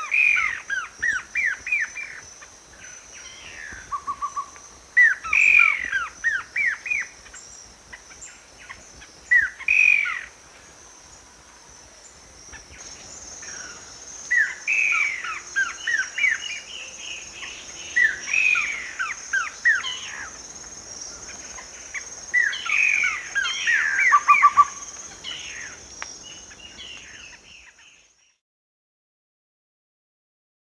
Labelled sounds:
Riparian Antbird (Cercomacroides fuscicauda)
- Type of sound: song